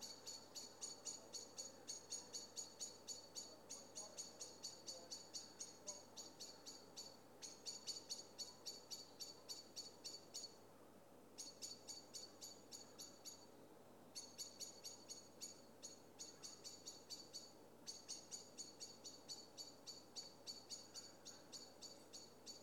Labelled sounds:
Common Blackbird (Turdus merula)
- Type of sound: alarm call